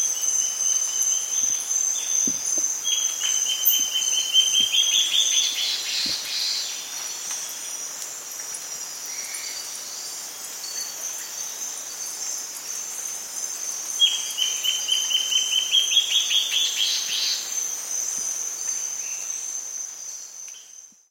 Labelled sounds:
Guianan Warbling Antbird (Hypocnemis cantator)